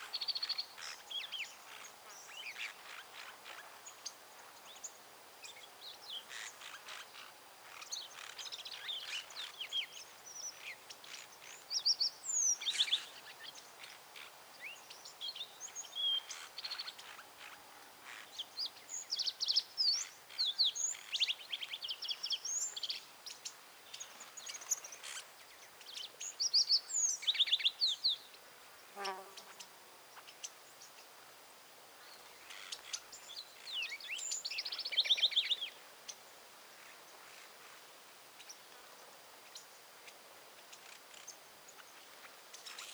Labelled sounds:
Lark Sparrow (Chondestes grammacus)
- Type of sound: song